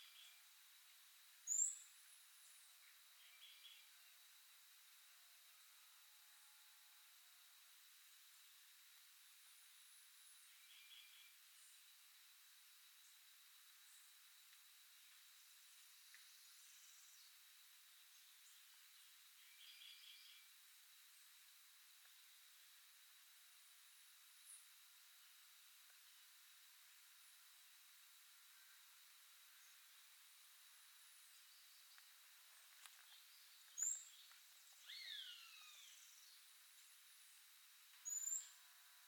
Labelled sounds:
Orange-breasted Fruiteater (Pipreola jucunda)
- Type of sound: call